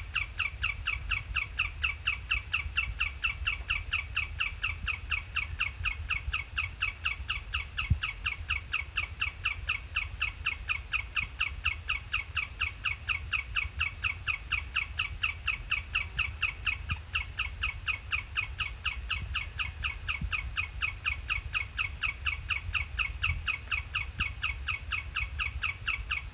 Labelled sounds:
El Oro Tapaculo (Scytalopus robbinsi)
- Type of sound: song